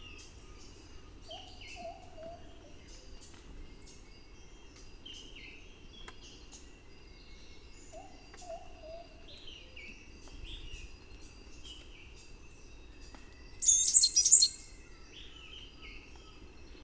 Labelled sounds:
Sooty Grassquit (Asemospiza fuliginosa)
- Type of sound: song